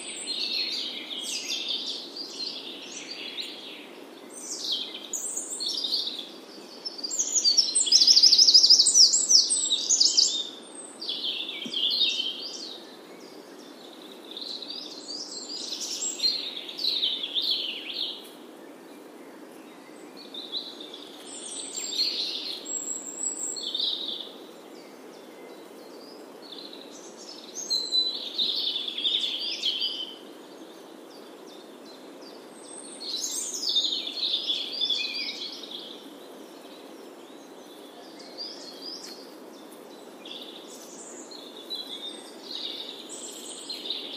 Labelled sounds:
Eurasian Wren (Troglodytes troglodytes)
- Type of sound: song